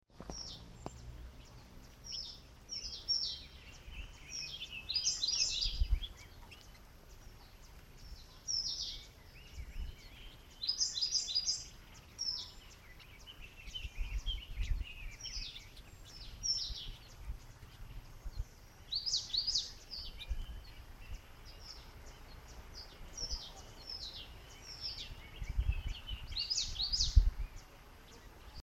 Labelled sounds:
Blue-winged Minla (Actinodura cyanouroptera)
- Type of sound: call
- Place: Lolegaon Rd, Darjeeling, West Bengal, India
- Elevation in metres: 2200
- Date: 2016-05-24 07:30